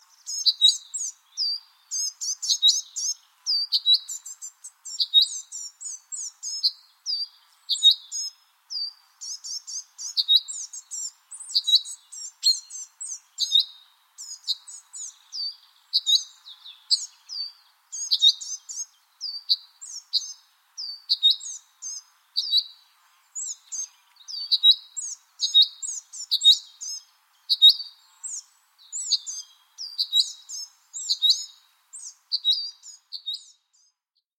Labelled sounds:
Common Chaffinch (Fringilla coelebs)
- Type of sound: alarm call
- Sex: male
- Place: Grünenbergpass, Bern, Switzerland
- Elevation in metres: 1600
- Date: 2017-06-11 11:00